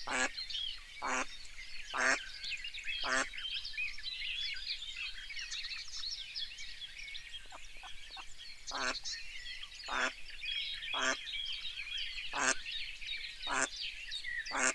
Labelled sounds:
Mallard (Anas platyrhynchos)
- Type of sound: call